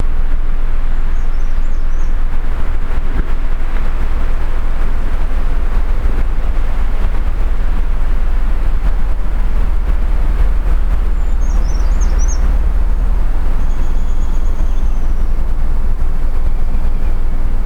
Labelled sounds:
Brown Creeper (Certhia americana)
- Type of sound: song
- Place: Cedarville Township (near Cedar River), Menominee County, Michigan, United States
- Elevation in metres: 190
- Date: 2023-04-10 10:00
- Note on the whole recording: Unmodified recording of a Brown Creeper on cedar trees near Route 551 (which parallels the Cedar River). Four songs are included, and they get progressively louder as the bird came progressively closer. Many of this species seen here on this date, as if in a migratory flock. Overcast, 42 degrees F